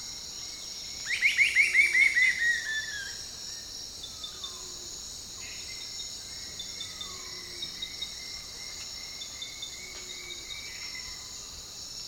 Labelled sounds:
Amazonian Barred Woodcreeper (Dendrocolaptes certhia)